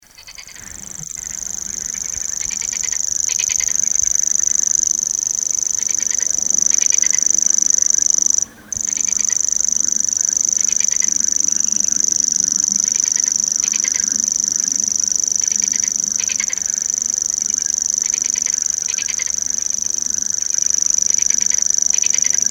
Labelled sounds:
Common Grasshopper Warbler (Locustella naevia)
- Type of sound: song
- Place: Bourgoyen Ossemeersen, Gent, Belgium
- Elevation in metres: 0
- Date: 2016-06-07